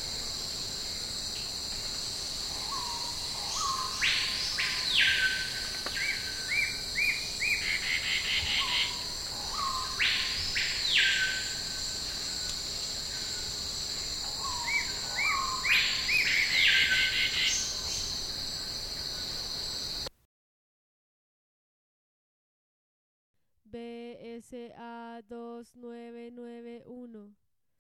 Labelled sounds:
Pearly Antshrike (Megastictus margaritatus)